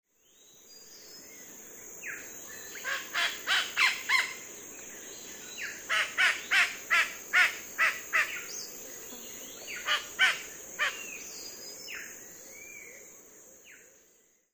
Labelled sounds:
Mao (Gymnomyza samoensis)
- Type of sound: alarm call
- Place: Upolu, Lake Lanoto'o, Western Samoa
- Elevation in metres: 650
- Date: 2012-07-06 07:47